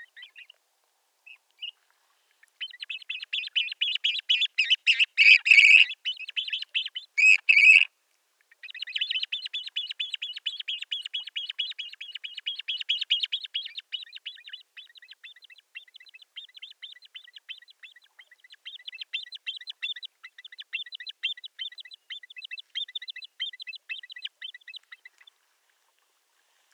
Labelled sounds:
Western Grebe (Aechmophorus occidentalis)